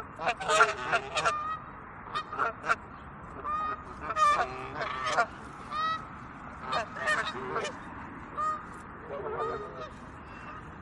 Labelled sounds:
Canada Goose (Branta canadensis)
- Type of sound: call